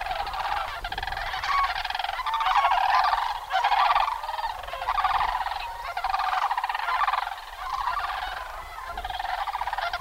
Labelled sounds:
Sandhill Crane (Antigone canadensis)
- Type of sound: call